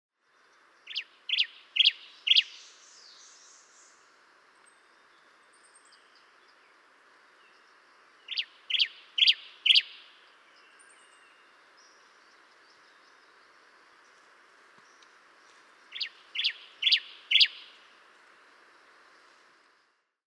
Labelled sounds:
Evergreen Forest Warbler (Bradypterus lopezi)
- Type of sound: song
- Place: Magamba forest reserve, Tanga, Tanzania
- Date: 2019-11-02 10:00